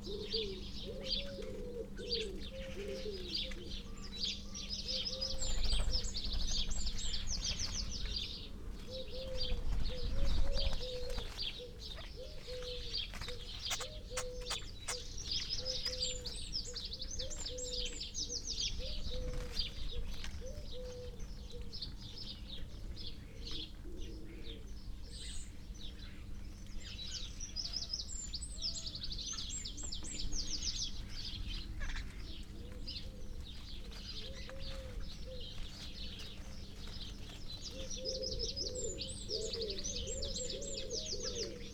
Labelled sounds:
Common Starling (Sturnus vulgaris)